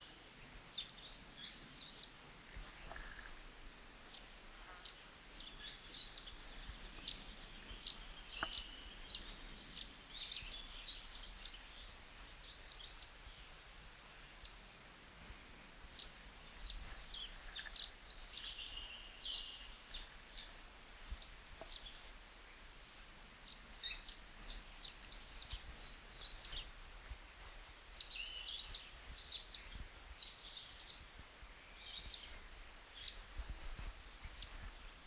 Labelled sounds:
Grey-rumped Swift (Chaetura cinereiventris)
- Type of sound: call
- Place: Joinville, Santa Catarina, Brazil
- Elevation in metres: 20
- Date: 2016-11-01 07:58